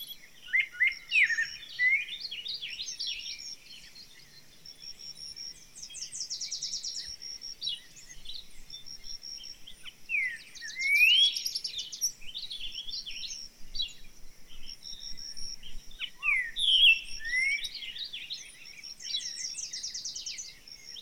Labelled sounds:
Blue-grey Saltator (Saltator coerulescens)
- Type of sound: call